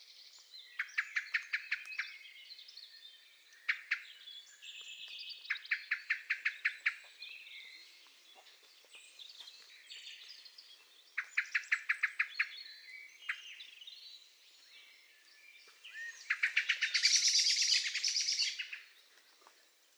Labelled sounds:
Common Blackbird (Turdus merula)
- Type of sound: alarm call
- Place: Arrondissement de Prades (near Arboussols), Pyrénées-Orientales, Occitanie, Sainte Eulalie, France
- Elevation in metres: 650
- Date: 2022-05-11 21:39